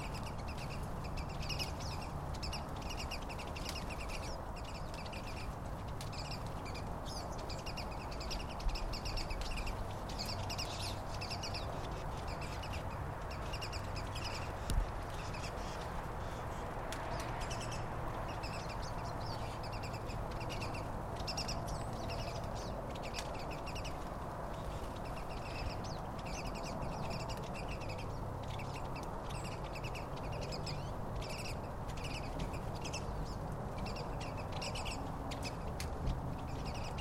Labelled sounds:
Pine Siskin (Spinus pinus)